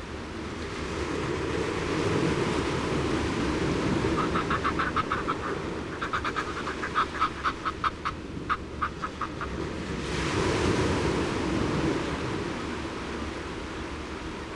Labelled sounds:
Northern Fulmar (Fulmarus glacialis)
- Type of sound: call